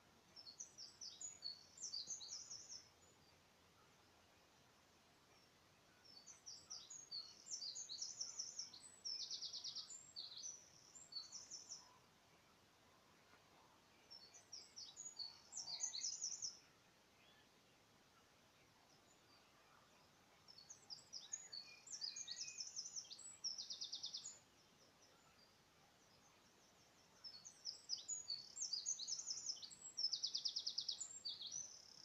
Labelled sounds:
Eurasian Wren (Troglodytes troglodytes)
- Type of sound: Song